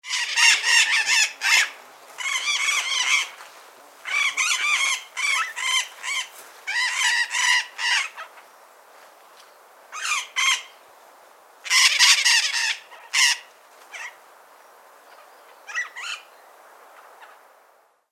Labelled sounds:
Austral Parakeet (Enicognathus ferrugineus)
- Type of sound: song
- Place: Chile Torres del Paine, XII Region, Chile
- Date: 2002-11-12